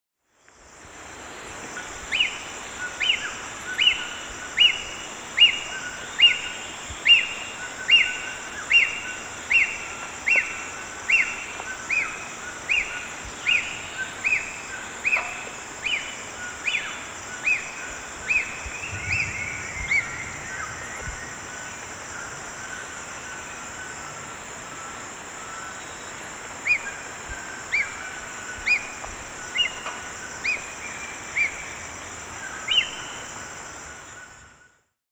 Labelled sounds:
Ornate Hawk-Eagle (Spizaetus ornatus)
- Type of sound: call, calls
- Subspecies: ornatus
- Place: Orellana: 'Maxus' road km 37 (27 km SSE Pompeya), Ecuador
- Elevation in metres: 275
- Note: Moore et al. 2013: Bird Sounds of Ecuador DVD Single calls of a juvenile at nest and an adult nearby giving similar calls. Edited